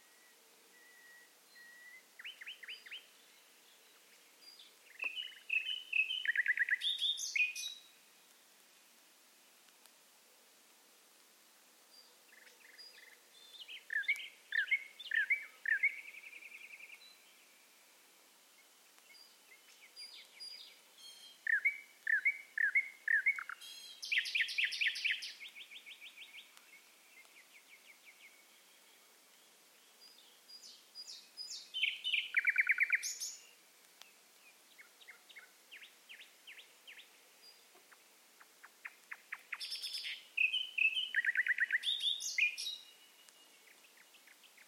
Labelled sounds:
Common Nightingale (Luscinia megarhynchos)
- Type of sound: song